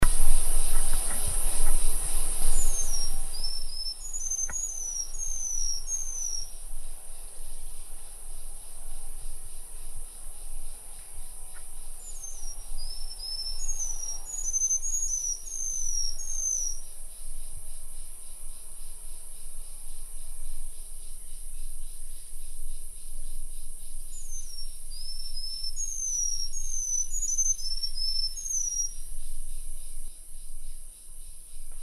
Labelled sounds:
Rufous-browed Flycatcher (Anthipes solitaris)
- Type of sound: song
- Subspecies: malayana
- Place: Fraser's Hill, Pahang, Malaysia
- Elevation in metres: 1150
- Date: 2011-06-12 07:00